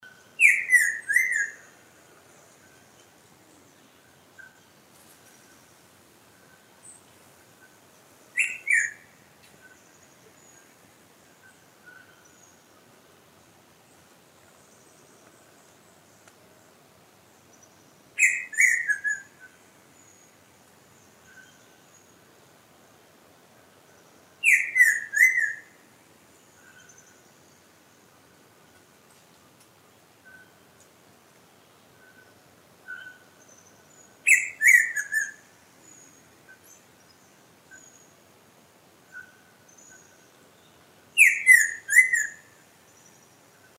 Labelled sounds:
Black-throated Grosbeak (Saltator fuliginosus)
- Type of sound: song
- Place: Alto Ribeira State Park (PETAR), São Paulo State, Brazil
- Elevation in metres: 550
- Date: 2012-11-06 09:30